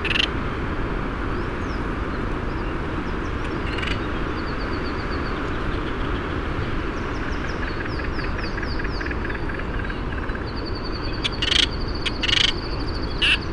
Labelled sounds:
Black Noddy (Anous minutus)